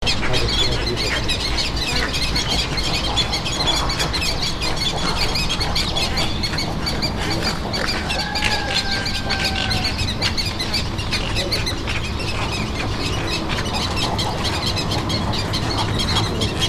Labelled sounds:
Western Cattle Egret (Bubulcus ibis)
- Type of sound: call
- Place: Bouguedra, Safi, Morocco
- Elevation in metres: 130
- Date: 2013-01-26 07:00
- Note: resting ca 50 birds on the tree